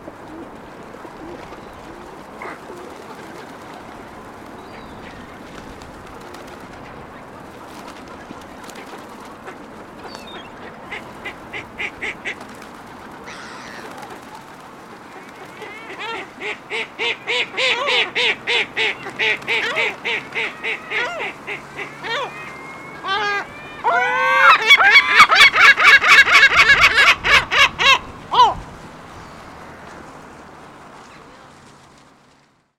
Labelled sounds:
Lesser Black-backed Gull (Larus fuscus)